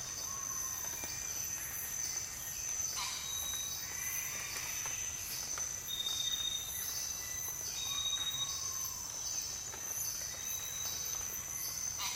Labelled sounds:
Standardwing (Semioptera wallacii)
- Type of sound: song